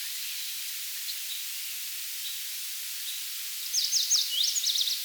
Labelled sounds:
American Yellow Warbler (Setophaga aestiva)
- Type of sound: song
- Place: Surveyor Campground, Klamath Falls, Klamath County, Oregon, United States
- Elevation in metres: 1600
- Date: 2021-06-03 08:34